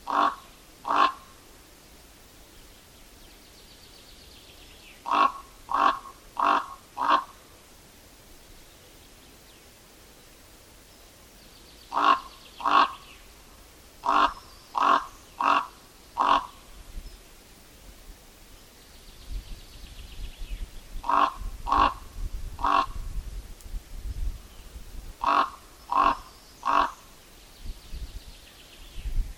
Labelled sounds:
Northern Raven (Corvus corax)
- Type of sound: call